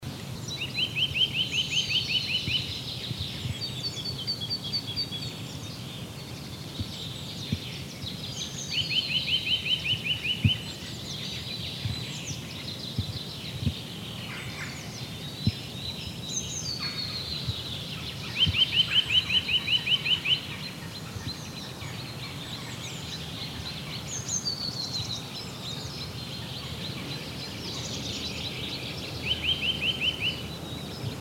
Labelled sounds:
Eurasian Nuthatch (Sitta europaea)
- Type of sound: song
- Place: Dyrehaven, Denmark
- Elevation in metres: 25
- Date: 1983-03-13 08:30
- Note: Tape ref. 1A 75-81